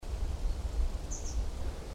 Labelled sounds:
Grey Wagtail (Motacilla cinerea)
- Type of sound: flight call
- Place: Jastarnia, Powiat pucki, Pomorskie, Poland
- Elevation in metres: 0
- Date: 2022-10-18 16:30